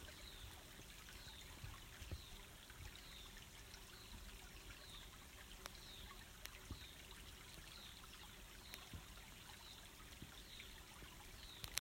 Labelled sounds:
Hutton's Vireo (Vireo huttoni)
- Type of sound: call
- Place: Crescent City, Del Norte County, California, United States
- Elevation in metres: 240
- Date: 2018-05-27 11:00